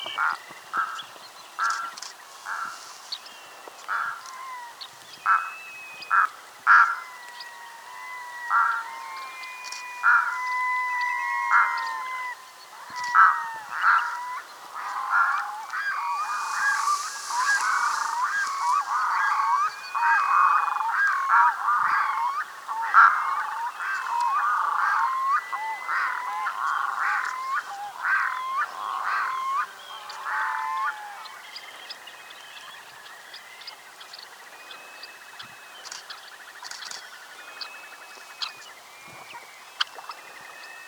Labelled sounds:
Red-throated Loon (Gavia stellata)
- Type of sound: alarm call, call, song
- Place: Reykhólar, Westfjords Region, Iceland
- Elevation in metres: 10
- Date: 2018-07-19 05:00